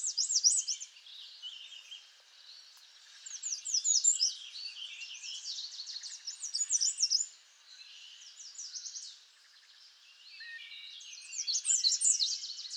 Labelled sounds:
American Redstart (Setophaga ruticilla)
- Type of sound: subsong